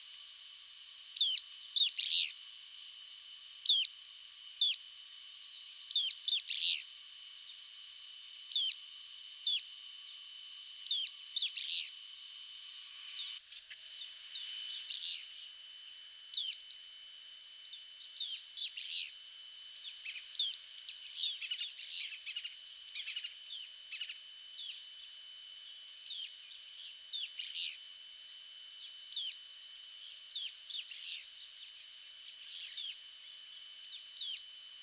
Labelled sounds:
Social Flycatcher (Myiozetetes similis)
- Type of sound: dawn song
- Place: UJAT Dacbiol, Villahermosa, Centro Municipality, Tabasco, Mexico
- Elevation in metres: 10
- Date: 2024-04-08 06:01